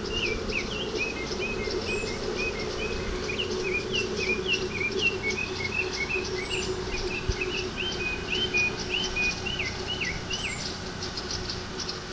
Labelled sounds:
African Thrush (Turdus pelios)
- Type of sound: song